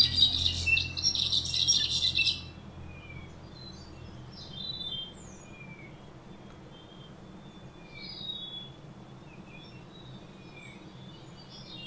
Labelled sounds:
Brown-backed Solitaire (Myadestes occidentalis)
- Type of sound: song